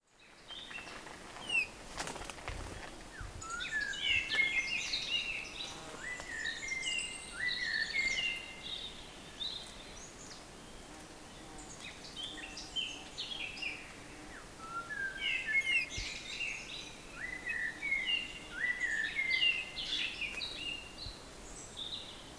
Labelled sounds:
Azores Bullfinch (Pyrrhula murina)
- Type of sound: call
- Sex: female, male
- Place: Azores, Portugal
- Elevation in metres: 650
- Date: 2015-07-05 12:00
- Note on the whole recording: A pair eating leaves from a bush (more wing noises than actual calls in this recording)